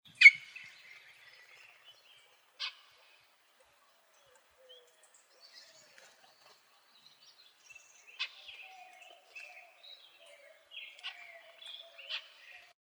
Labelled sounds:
Bullock's Oriole (Icterus bullockii)
- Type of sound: call
- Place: Portal, Arizona, United States
- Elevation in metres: 1400
- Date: 2013-05-04 06:39